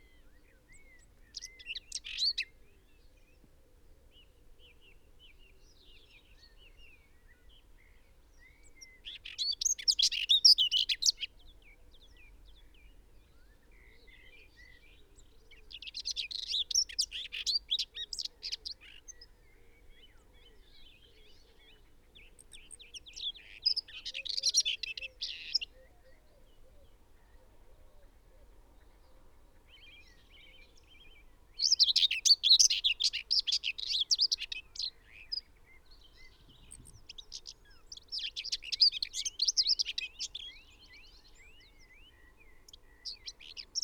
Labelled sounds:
Common Whitethroat (Curruca communis)
- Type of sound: song